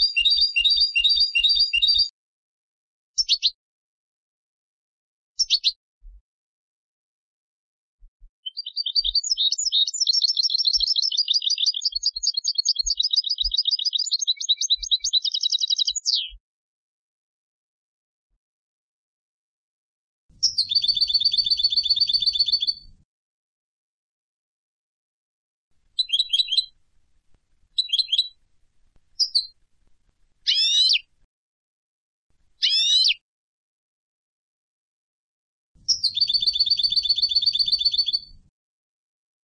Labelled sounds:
European Goldfinch (Carduelis carduelis)
- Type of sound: song